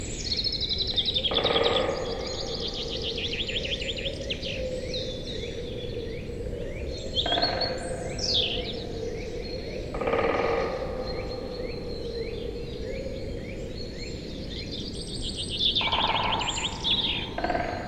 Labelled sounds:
Great Spotted Woodpecker (Dendrocopos major)
- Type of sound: drumming
- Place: Åkers kronopark, Sweden
- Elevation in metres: 60
- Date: 2019-04-15 05:30
- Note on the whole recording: Lovely drum circle. A mimimum of five birds involved. Are the habitats that close to each other or do they gather to drum together? Other drum circles collected in the set Trumcirklar